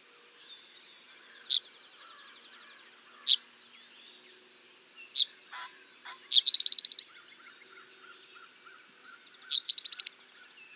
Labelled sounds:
Eastern Meadowlark (Sturnella magna)
- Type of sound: call